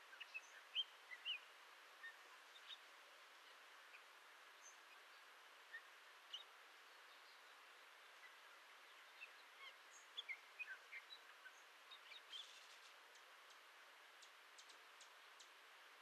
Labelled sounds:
Scott's Oriole (Icterus parisorum)
- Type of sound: subsong